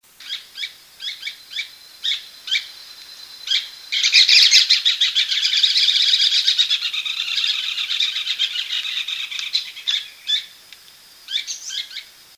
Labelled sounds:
Rusty-backed Spinetail (Cranioleuca vulpina)
- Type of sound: call, song
- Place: Terra Indígena Araribá, Avaí, São Paulo, Brazil
- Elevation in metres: 500
- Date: 2005-08-31 09:20